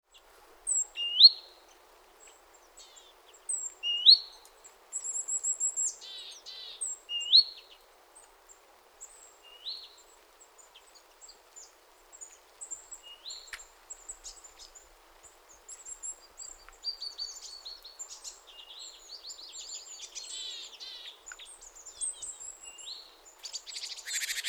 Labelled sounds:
Great Tit (Parus major)
- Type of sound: call
- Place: Gmina Lipowiec Kościelny, mławski, mazowieckie, Poland
- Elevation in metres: 160
- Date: 2017-03-01 11:00